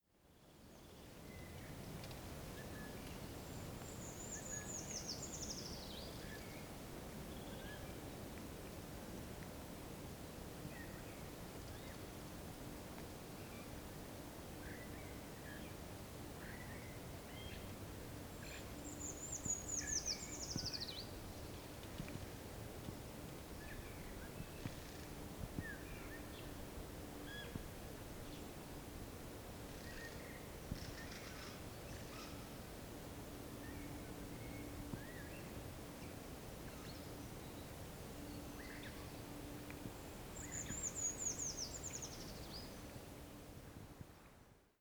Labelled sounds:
Eurasian Treecreeper (Certhia familiaris)
- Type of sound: song
- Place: Naturpark Stromberg-Heuchelberg, Baden-Württemberg, Germany
- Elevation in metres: 420
- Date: 2017-03-03 15:30